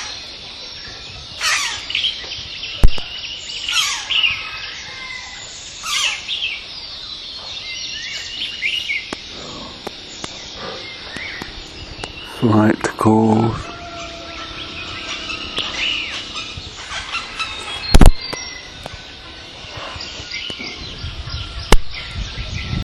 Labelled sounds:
Lord Derby's Parakeet (Psittacula derbiana)
- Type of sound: call